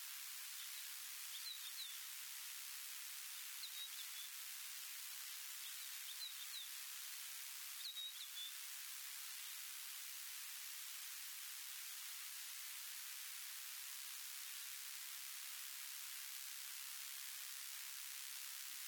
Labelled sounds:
Pine Grosbeak (Pinicola enucleator)
- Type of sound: call